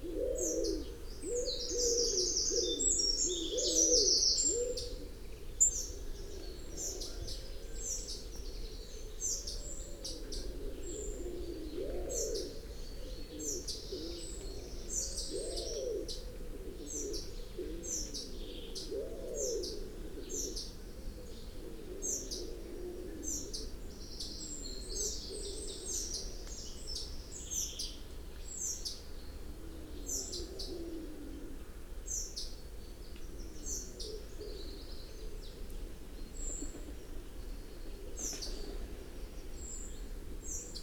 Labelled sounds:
Spotted Flycatcher (Muscicapa striata)
- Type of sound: call